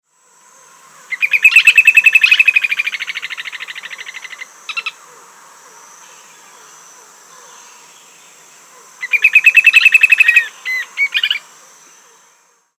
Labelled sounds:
Dusky Antbird (Cercomacroides tyrannina)
- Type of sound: duet, song, subsong
- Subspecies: saturatior
- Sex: female, male
- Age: adult
- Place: Manaus, Amazonas, Brazil
- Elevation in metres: 40
- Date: 2021-06-27 09:20
- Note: A resident couple in a dense probably bamboo (Guadua?) thicket in a forest clearing. At the end the female bird song is heard as well